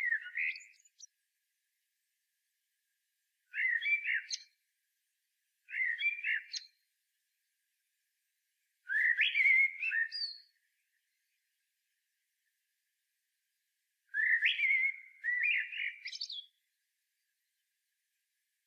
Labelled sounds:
Common Blackbird (Turdus merula)
- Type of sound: song